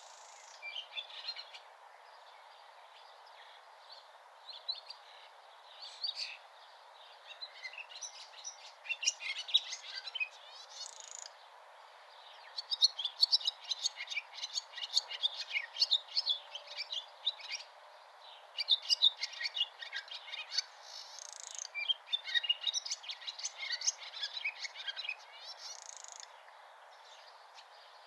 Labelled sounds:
Barn Swallow (Hirundo rustica)
- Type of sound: song